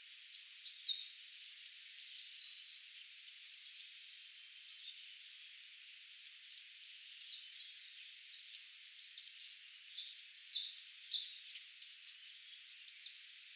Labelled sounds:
Davison's Leaf Warbler (Phylloscopus intensior)
- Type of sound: song